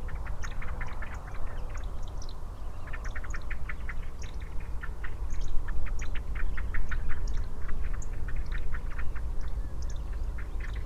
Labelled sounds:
Common Blackbird (Turdus merula)